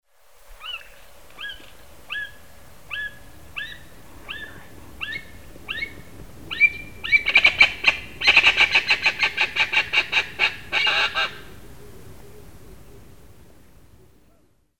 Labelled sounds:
Chaco Chachalaca (Ortalis canicollis)
- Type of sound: song
- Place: PN Chaco, Chaco, Argentina